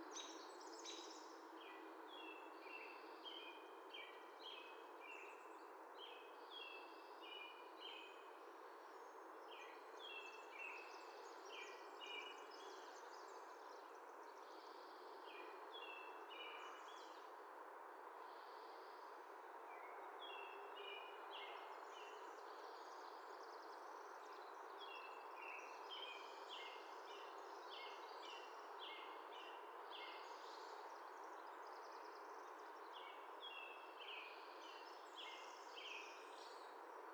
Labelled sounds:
American Robin (Turdus migratorius)
- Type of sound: song